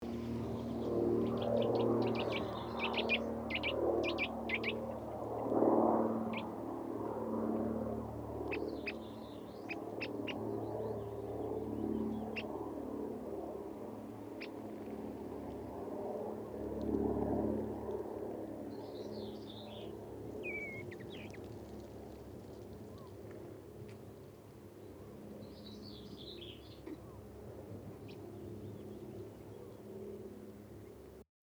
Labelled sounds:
Common Linnet (Linaria cannabina)
- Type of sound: begging call, call
- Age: nestling
- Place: Schoorl, Bergen, Noord-Holland, Netherlands
- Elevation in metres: 10
- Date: 2021-06-01 10:30
- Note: duinen, laag struikgewas, zonnig, 25 graden C, westenwind 3